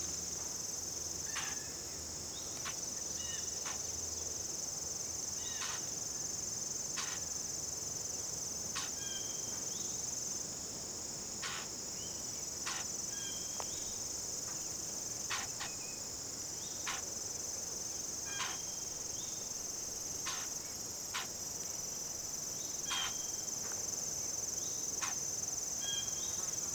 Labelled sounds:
Brown Thrasher (Toxostoma rufum)
- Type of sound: call
- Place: Marshall Township (near Wexford), Allegheny County, Pennsylvania, United States
- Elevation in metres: 320
- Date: 2011-08-11 09:15
- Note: Unmodified. State Game Land No 203. Two birds, probably alarming